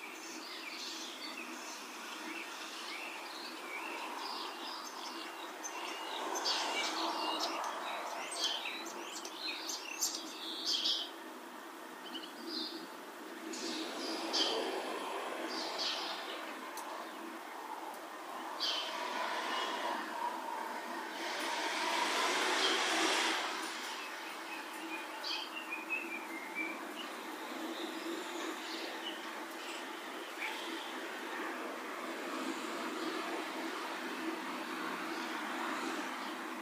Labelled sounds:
Common Blackbird (Turdus merula)
- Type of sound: call